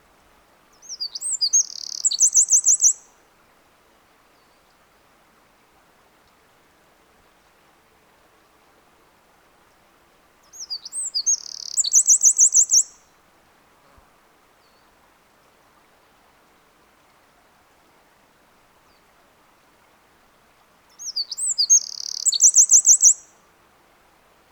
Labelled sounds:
Eurasian Wren (Troglodytes troglodytes)
- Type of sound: song